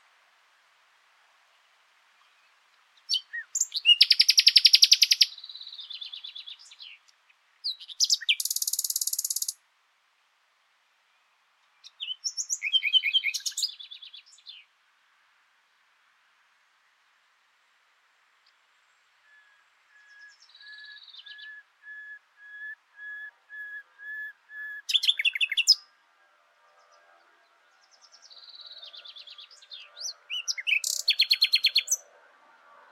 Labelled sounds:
Common Nightingale (Luscinia megarhynchos)
- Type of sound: song